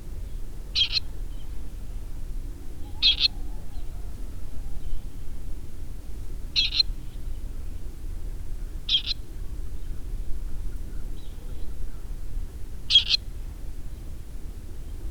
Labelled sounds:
Grey Partridge (Perdix perdix)
- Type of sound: call